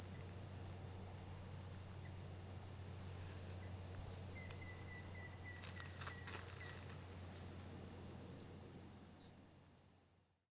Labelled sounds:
Grey-headed Woodpecker (Picus canus)
- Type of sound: call, song
- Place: Kallvik, Helsinki, Uusimaa, Finland
- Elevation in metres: 0
- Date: 2019-09-27 11:45